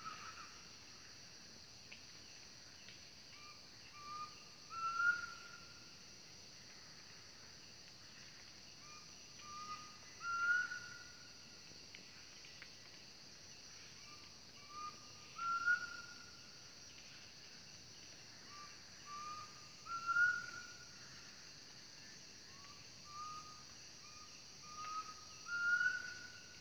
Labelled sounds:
Black Cuckoo (Cuculus clamosus)
- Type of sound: song